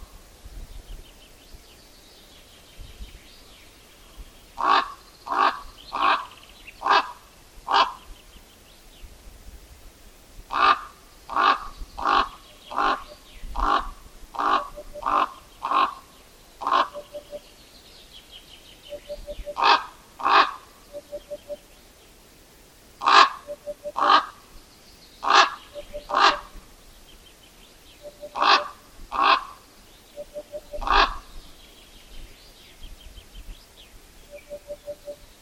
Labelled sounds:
Northern Raven (Corvus corax)
- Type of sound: call